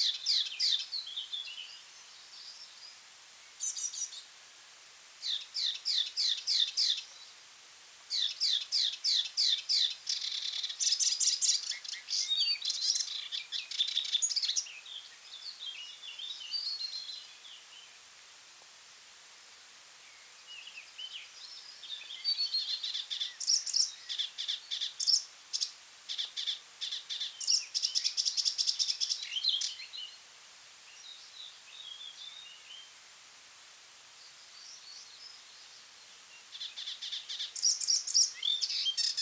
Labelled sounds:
Melodious Warbler (Hippolais polyglotta)
- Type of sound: song